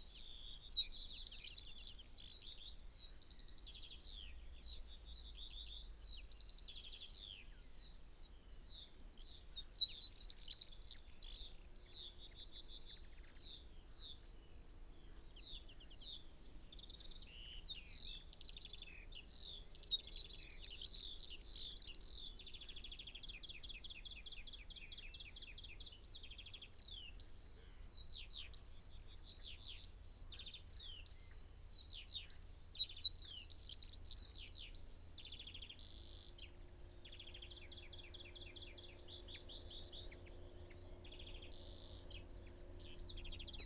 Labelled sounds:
Corn Bunting (Emberiza calandra)
- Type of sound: song